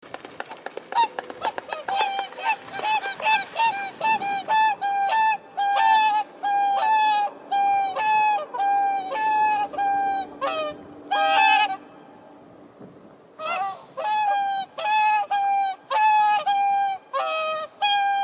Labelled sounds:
Whooper Swan (Cygnus cygnus)
- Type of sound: call, flight call, song
- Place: Tallvarpen, Kaskinen, Finland
- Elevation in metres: 0
- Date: 2013-04-02 07:30